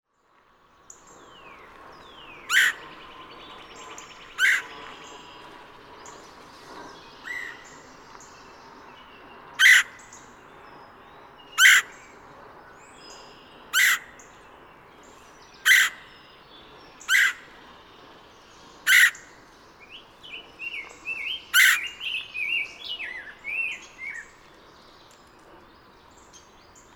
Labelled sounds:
Red-headed Woodpecker (Melanerpes erythrocephalus)
- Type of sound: call, drumming
- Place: Elsen's Hill, DuPage County, Illinois, United States
- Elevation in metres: 240
- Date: 2020-05-22 06:54
- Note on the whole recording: Two cuts. At the end, the male flies to the female and the two can be heard communicating. A third individual can be heard twice in the background